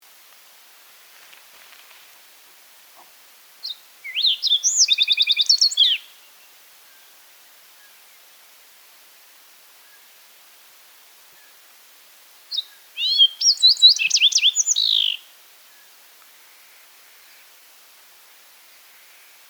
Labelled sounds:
Thick-billed Fox Sparrow (Passerella megarhyncha)
- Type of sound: song
- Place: Dunderberg Peak, Mono County, California, United States
- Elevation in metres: 3100
- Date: 2018-06-19 07:00
- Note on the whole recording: About 40ft away in short white bark pine forest near treeline